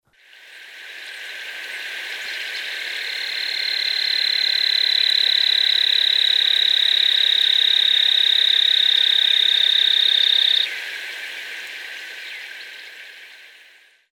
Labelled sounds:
Paramo Tapaculo (Scytalopus opacus)
- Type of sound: song
- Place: Napo: N of Papallacta, Ecuador
- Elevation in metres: 3800